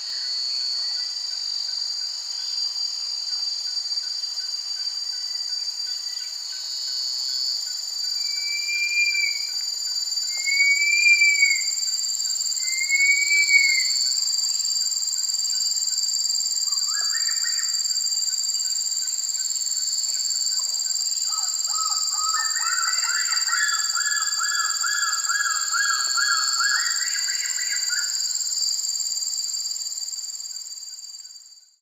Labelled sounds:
Bushy-crested Hornbill (Anorrhinus galeritus)
- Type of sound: call